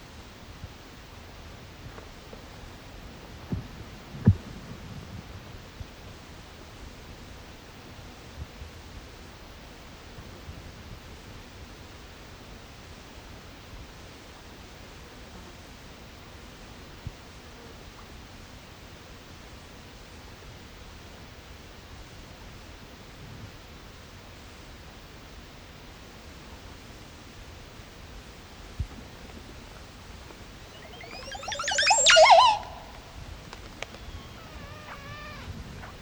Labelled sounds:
Montezuma Oropendola (Psarocolius montezuma)
- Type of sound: song